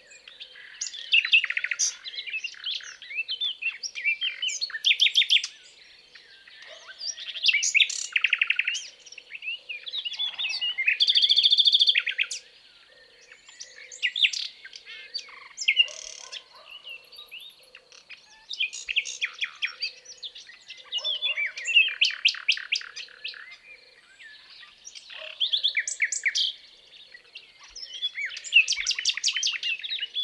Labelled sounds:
Common Nightingale (Luscinia megarhynchos)
- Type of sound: song